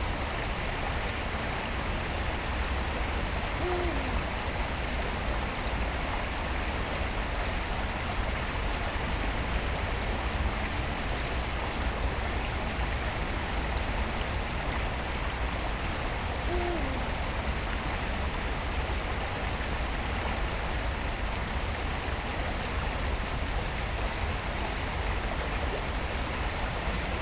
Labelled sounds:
Eurasian Eagle-Owl (Bubo bubo)
- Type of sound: song